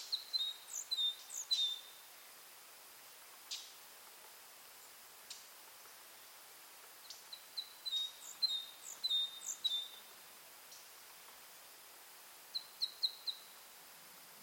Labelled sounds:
Red Crossbill (Loxia curvirostra)